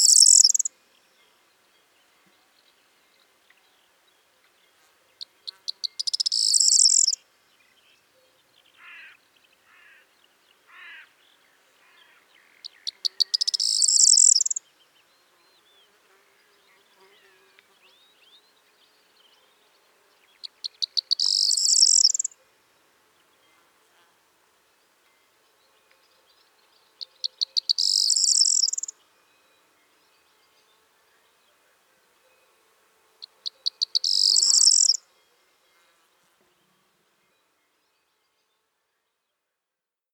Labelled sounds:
Corn Bunting (Emberiza calandra)
- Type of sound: song